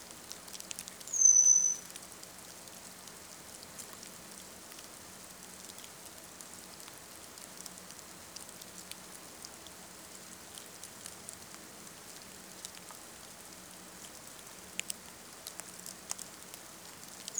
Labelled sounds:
Blue Whistling Thrush (Myophonus caeruleus)
- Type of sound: call